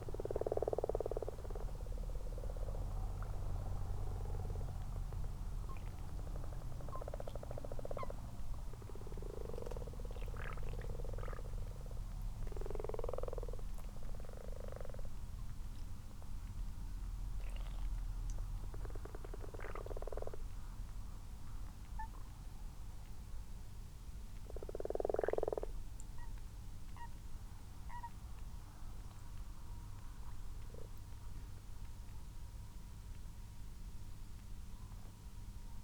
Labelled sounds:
Common Frog (Rana temporaria)
- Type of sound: advertisement call